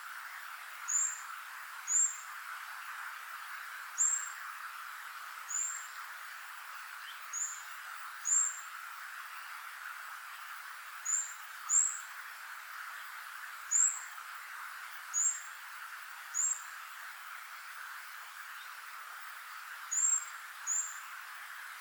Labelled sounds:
Goldcrest (Regulus regulus)
- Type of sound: call